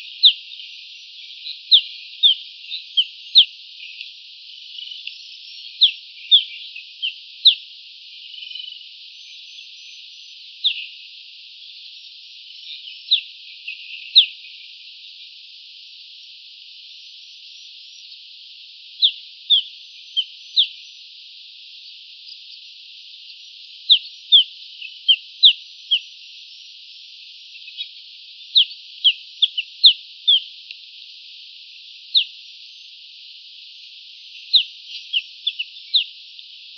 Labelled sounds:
Scarlet-chested Sunbird (Chalcomitra senegalensis)
- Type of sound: call